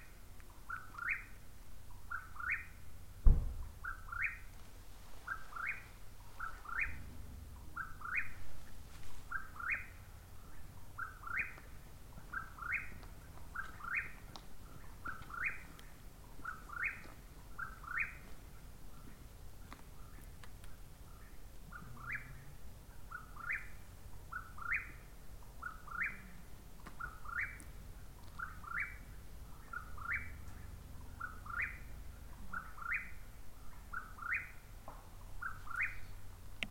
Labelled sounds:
Mexican Whip-poor-will (Antrostomus arizonae)